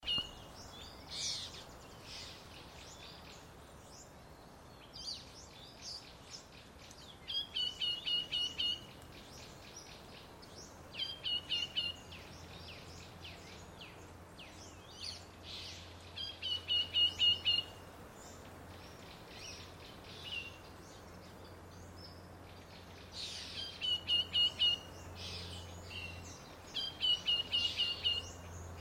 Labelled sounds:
Black-collared Apalis (Oreolais pulcher)
- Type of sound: call, song
- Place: Nairobi, Nairobi, Kenya
- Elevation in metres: 1700
- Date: 2013-01-06 11:00